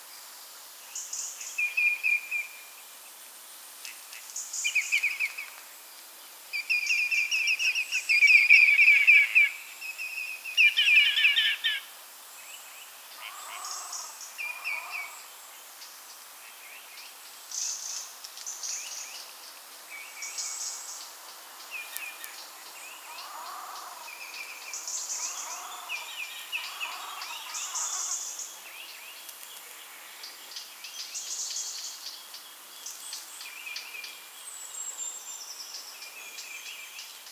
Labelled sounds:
Common Greenshank (Tringa nebularia)